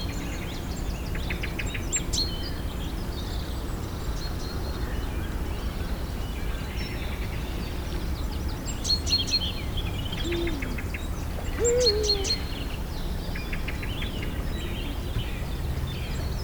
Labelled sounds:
Eurasian Eagle-Owl (Bubo bubo)